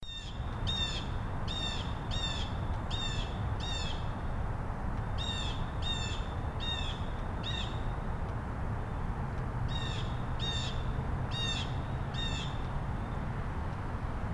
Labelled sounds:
Blue Jay (Cyanocitta cristata)
- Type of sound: call
- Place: Tredyffrin Township (near Wayne), Chester County, Pennsylvania, United States
- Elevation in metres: 50
- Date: 2016-01-16 10:40